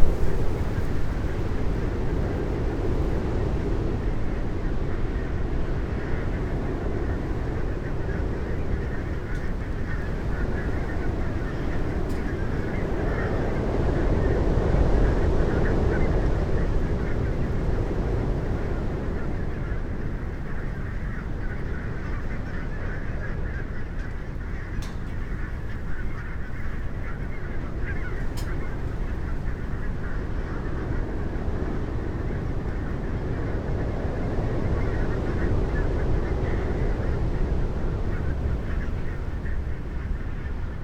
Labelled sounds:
Barnacle Goose (Branta leucopsis)